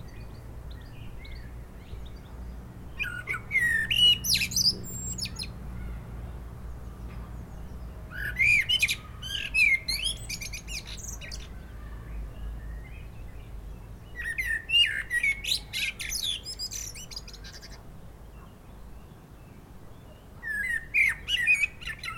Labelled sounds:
Common Blackbird (Turdus merula)
- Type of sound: song